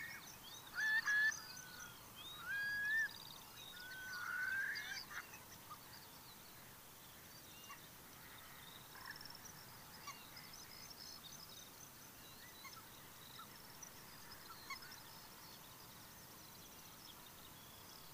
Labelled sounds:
Eurasian Curlew (Numenius arquata)
- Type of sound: nocturnal flight call